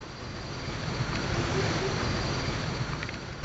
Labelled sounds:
Oriental Cuckoo (Cuculus optatus)
- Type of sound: song
- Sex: male
- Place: Lao Cai, Vietnam
- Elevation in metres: 160
- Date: 2009-04-07 06:00